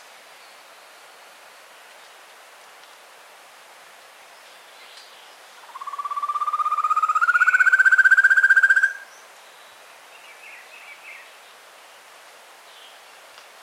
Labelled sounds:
Rufous-tailed Antthrush (Chamaeza ruficauda)
- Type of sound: song